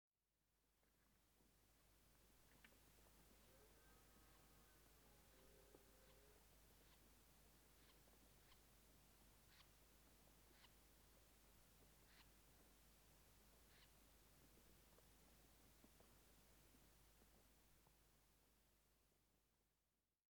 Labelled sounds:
Common Snipe (Gallinago gallinago)
- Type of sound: nocturnal flight call, red deer stag cervus elaphus, sex u
- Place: Rùm, Highland Council, Scotland, United Kingdom
- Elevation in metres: 10
- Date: 2022-09-19 02:01